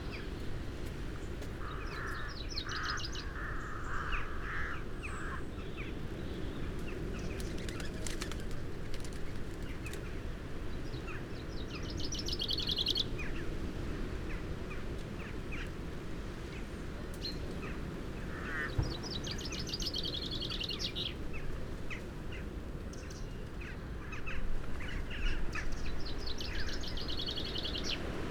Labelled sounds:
Rook (Corvus frugilegus)
- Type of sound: call, flight call
- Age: adult
- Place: Ryedale District, (near Helperthorpe) North Yorkshire, England, United Kingdom
- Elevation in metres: 80
- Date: 2012-02-19 08:31